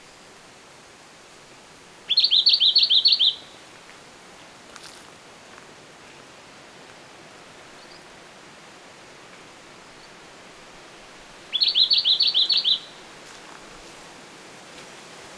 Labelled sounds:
Rufous-throated Wren-Babbler (Spelaeornis caudatus)
- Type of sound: song
- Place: Bompu Camp Eagles Nest at 1950 m, India
- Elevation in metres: 1900
- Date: 2017-03-03 16:30
- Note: In undergrowth along forest road , a few 100m above the camp